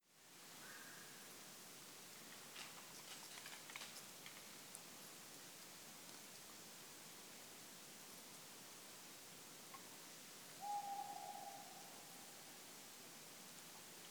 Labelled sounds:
Black-crowned Night Heron (Nycticorax nycticorax)
- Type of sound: nocturnal flight call
- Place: Puilaurens, Aude, Occitanie, France
- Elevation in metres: 950
- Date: 2020-11-01 00:30